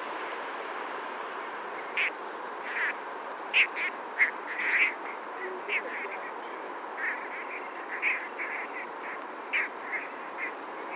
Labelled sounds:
Little Bittern (Ixobrychus minutus)
- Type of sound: flight call